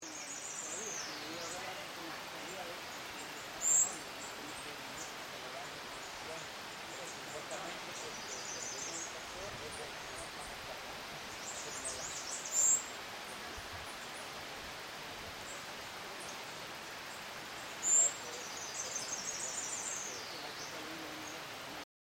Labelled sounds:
Tropical Parula (Setophaga pitiayumi)
- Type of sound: song
- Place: Quebrada Carpintero (West edge of PN La Tigra Buffer Zone), Francisco Morazan, Honduras
- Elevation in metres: 1000
- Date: 2013-10-17 08:00